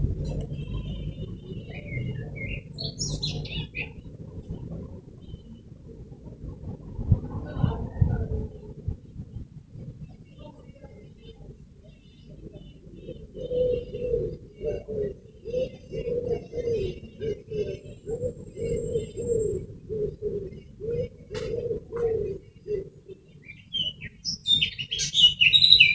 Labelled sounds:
Eurasian Blackcap (Sylvia atricapilla)
- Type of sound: song